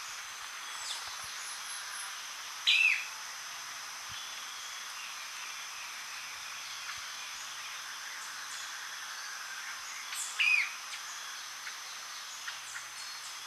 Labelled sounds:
Golden-headed Manakin (Ceratopipra erythrocephala)